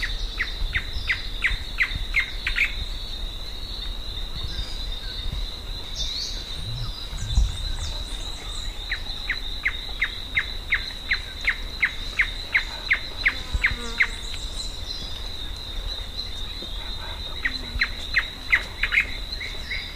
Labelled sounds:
Southern White-fringed Antwren (Formicivora grisea)
- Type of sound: song
- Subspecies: grisea
- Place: Serra Novo, Cristalino Jungle Lodge, Mato Grosso, Brazil
- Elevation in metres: 340
- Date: 2013-11-26 9:00